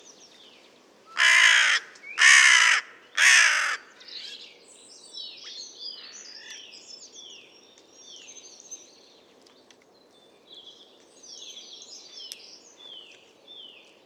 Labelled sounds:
Carrion Crow (Corvus corone)
- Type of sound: call, song
- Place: Ville-d'Avray, Hauts-de-Seine, Île-de-France, France
- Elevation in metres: 130
- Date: 2020-03-24 06:30